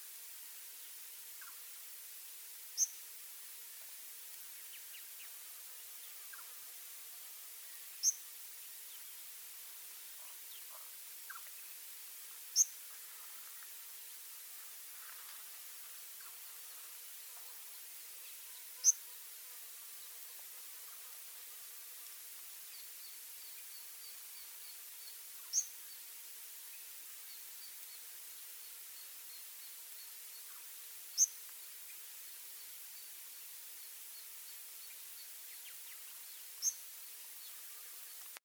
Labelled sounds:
Crowned Slaty Flycatcher (Griseotyrannus aurantioatrocristatus)
- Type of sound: call